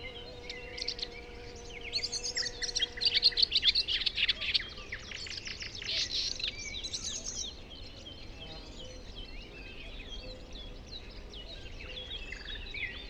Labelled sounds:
Red-backed Shrike (Lanius collurio)
- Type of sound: song